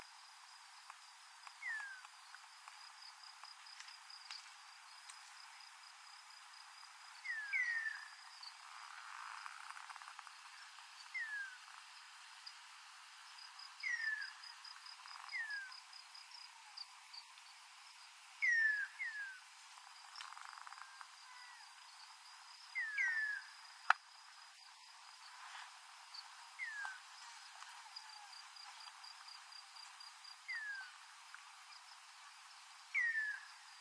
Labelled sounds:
Chestnut-crowned Antpitta (Grallaria ruficapilla)
- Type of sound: alarm calls?
- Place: Abra Porculla, Piura, Peru
- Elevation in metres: 2100
- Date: 2006-09-17 07:00
- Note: Birds not seen. This call heard for long periods very early and before dusk, no full song